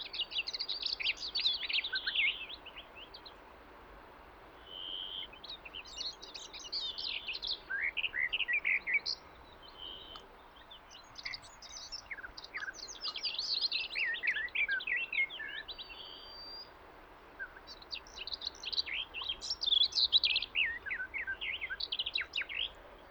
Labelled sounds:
Garden Warbler (Sylvia borin)
- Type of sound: song